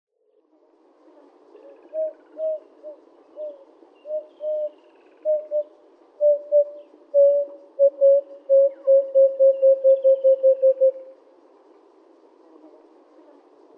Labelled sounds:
Emerald-spotted Wood Dove (Turtur chalcospilos)
- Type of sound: song
- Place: Punda Maria area, Kruger National Park, Limpopo, South Africa
- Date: 2013-02-07 07:00